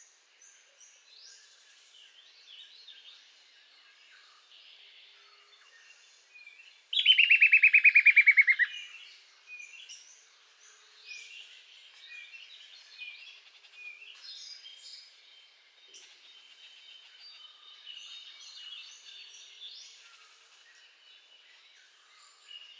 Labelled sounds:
Ivory-billed Woodcreeper (Xiphorhynchus flavigaster)
- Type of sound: song